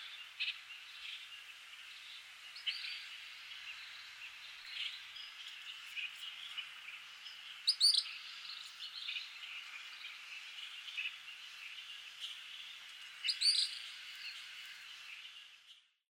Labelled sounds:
Grey Kingbird (Tyrannus dominicensis)
- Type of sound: call